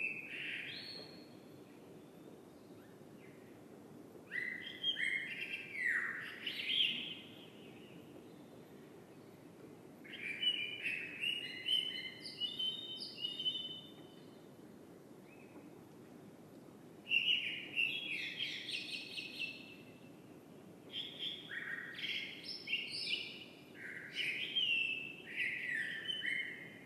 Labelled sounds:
Chinese Blackbird (Turdus mandarinus)